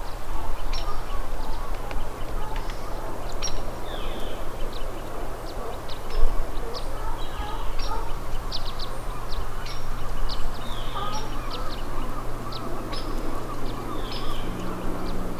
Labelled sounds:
Hairy Woodpecker (Leuconotopicus villosus)
- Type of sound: call